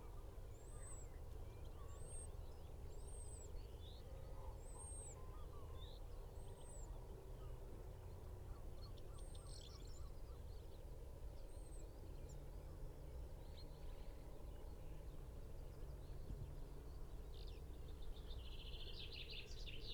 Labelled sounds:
Corn Bunting (Emberiza calandra)
- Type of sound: song